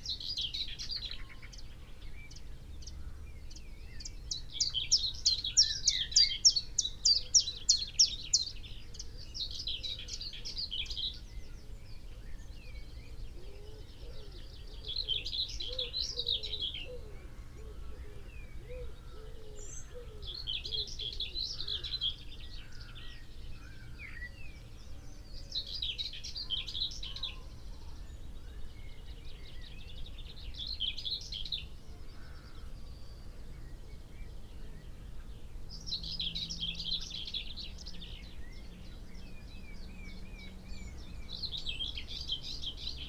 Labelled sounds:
Common Whitethroat (Curruca communis)
- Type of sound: song